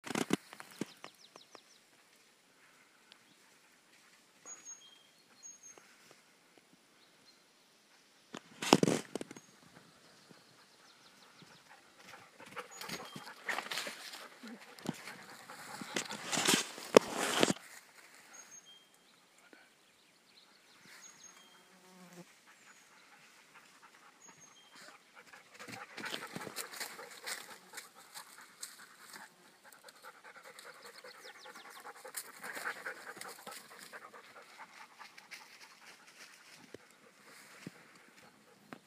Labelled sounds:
Great Tit (Parus major)
- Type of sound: not sure what this means
- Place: Salem, Stockholms län, Sweden
- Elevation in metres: 50
- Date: 2017-06-17 13:30
- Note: In the background you can hear "di di da" repeatedly whats that bird? Also my dog is running and breading in the background